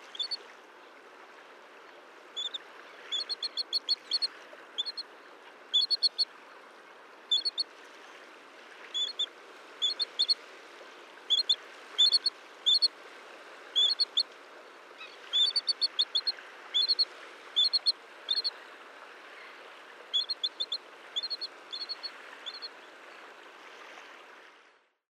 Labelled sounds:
Royal Tern (Thalasseus maximus)